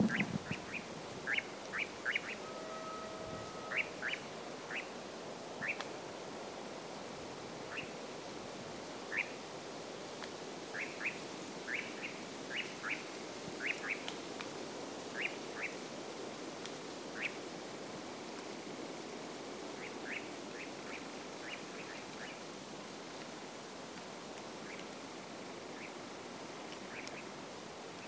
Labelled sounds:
European Nightjar (Caprimulgus europaeus)
- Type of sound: call
- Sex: male
- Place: Maashorst - 3 vennen, Netherlands
- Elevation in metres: 20
- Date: 2013-06-05 22:49